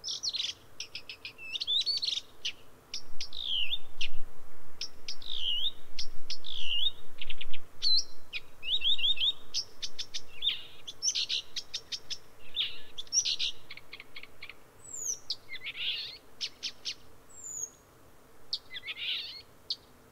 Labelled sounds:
Blyth's Reed Warbler (Acrocephalus dumetorum)